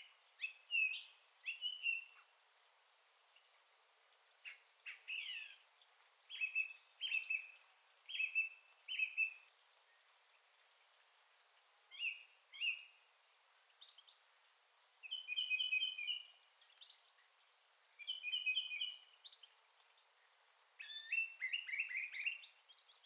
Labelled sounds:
Song Thrush (Turdus philomelos)
- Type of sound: song